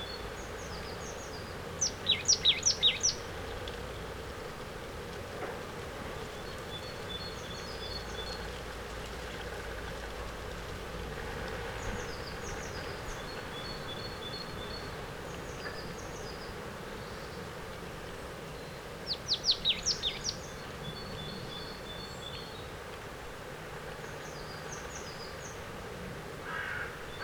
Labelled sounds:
Marsh Tit (Poecile palustris)